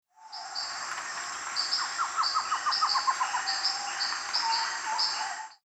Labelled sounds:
Baird's Trogon (Trogon bairdii)
- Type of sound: call
- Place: Esquinas lodge, Piedras Blancas NP, Puntarenas, Costa Rica
- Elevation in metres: 100
- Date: 2010-03-21 07:50
- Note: (Background: Short-billed Pigeon)